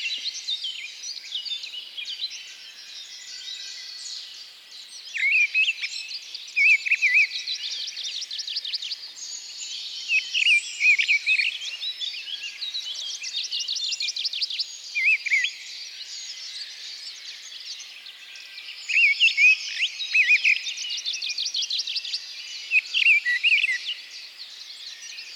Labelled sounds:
Mistle Thrush (Turdus viscivorus)
- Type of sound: song